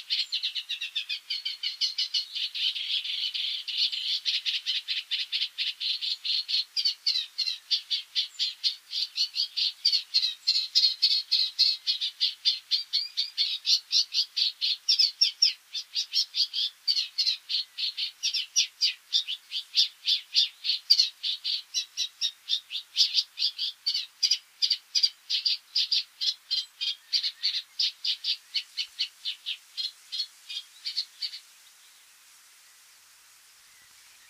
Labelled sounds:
Eurasian Reed Warbler (Acrocephalus scirpaceus)
- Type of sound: song